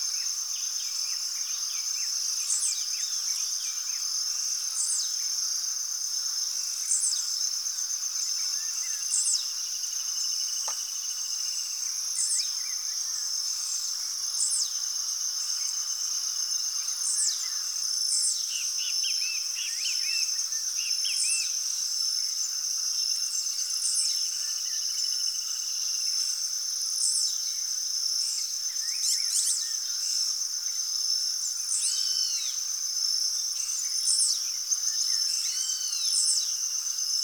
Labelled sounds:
Blue-black Grassquit (Volatinia jacarina)
- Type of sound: song